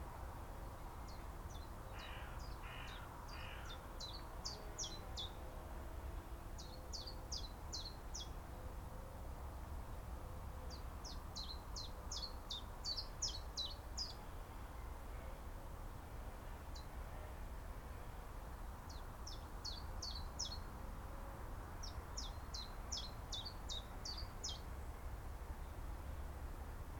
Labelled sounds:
Common Chiffchaff (Phylloscopus collybita)
- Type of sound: song
- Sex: male
- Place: Great Britain (near Southill), Central Bedfordshire, England, United Kingdom
- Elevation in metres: 40
- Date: 2020-10-11 07:00